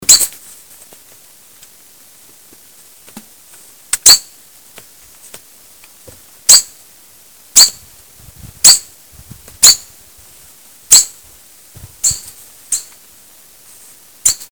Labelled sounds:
Forest Wagtail (Dendronanthus indicus)
- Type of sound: call, song
- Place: Dedorem, Mhadei WLS, Satari - Goa, India
- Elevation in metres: 30
- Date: 2016-02-12 06:30